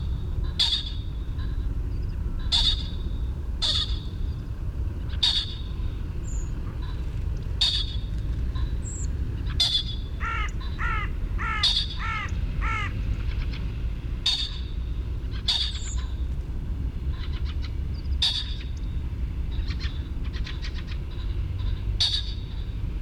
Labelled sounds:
Common Pheasant (Phasianus colchicus)
- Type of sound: call
- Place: Ryedale District (near Helperthorpe), North Yorkshire, England, United Kingdom
- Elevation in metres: 80
- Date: 2008-12-08
- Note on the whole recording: Pheasant call ... not filtered ... binaural dummy head ... background noise ... recorded early morning